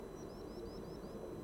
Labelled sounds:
Common Sandpiper (Actitis hypoleucos)
- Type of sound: nocturnal flight call
- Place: Gap, Hautes-Alpes, Provence-Alpes-Côte d'Azur, France
- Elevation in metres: 750
- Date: 2020-04-21 02:00